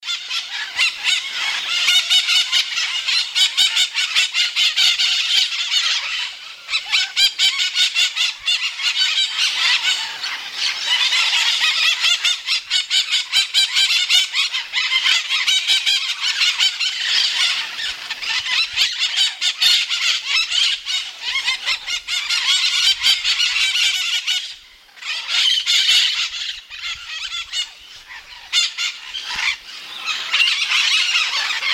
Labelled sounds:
Finsch's Parakeet (Psittacara finschi)
- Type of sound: call
- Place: Wilson Botanical Garden, Las Cruces, Puntaneras, Costa Rica
- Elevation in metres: 1200
- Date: 2014-03-24 07:30